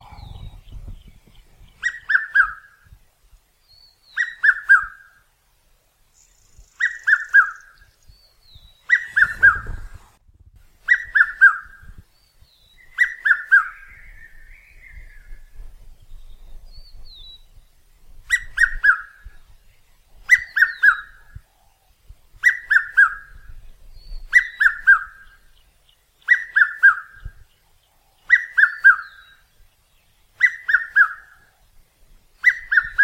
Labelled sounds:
Red-chested Cuckoo (Cuculus solitarius)
- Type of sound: song
- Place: Nylstroom, Bosveld, Limpopo, South Africa
- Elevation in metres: 1100
- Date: 2014-11-18 09:00